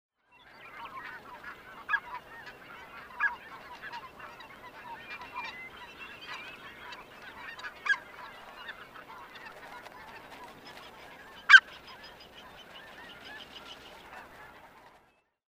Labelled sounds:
Ross's Goose (Anser rossii)
- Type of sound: flight call
- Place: Vendel Road, Salton Sea NWR, Brawley, Imperial County, California, United States
- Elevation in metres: -70
- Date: 2018-01-19 10:44
- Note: one in flight over geese flock on field